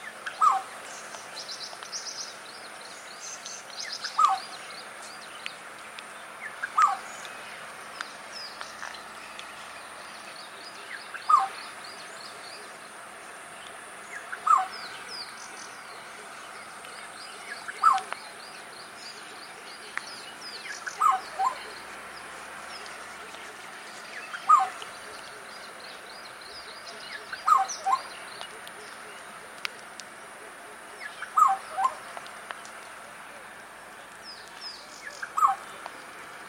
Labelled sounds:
Black-headed Oriole (Oriolus larvatus)
- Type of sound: song
- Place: Ol Pajeta Conservancy, Laikipia, Kenya
- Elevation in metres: 1800
- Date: 2015-05-02 13:00